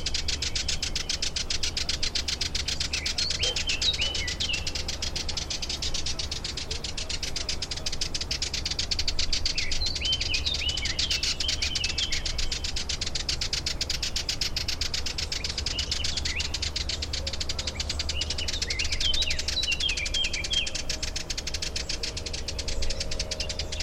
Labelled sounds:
Sardinian Warbler (Curruca melanocephala)
- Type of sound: alarm call